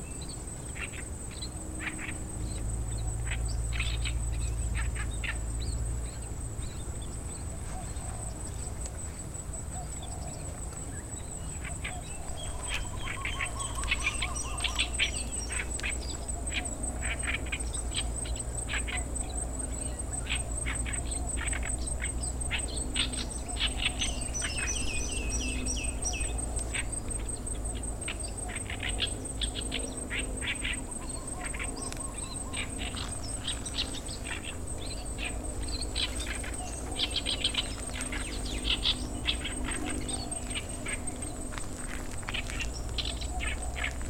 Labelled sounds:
Oriental Reed Warbler (Acrocephalus orientalis)
- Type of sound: song